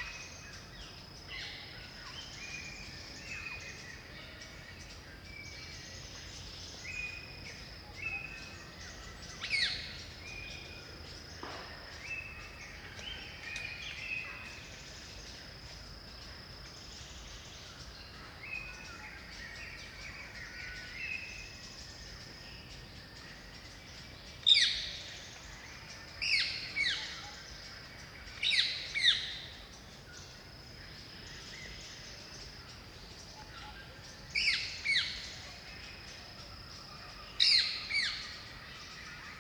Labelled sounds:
Rose-ringed Parakeet (Psittacula krameri)
- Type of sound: call